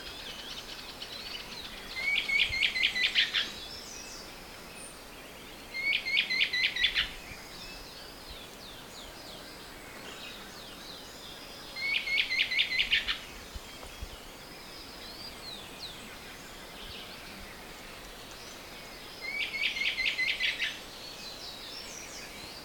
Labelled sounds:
Wied's Tyrant-Manakin (Neopelma aurifrons)
- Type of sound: alarm call, call
- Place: Poções, Bahia, Brazil
- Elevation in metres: 1000
- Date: 2017-11-06 07:30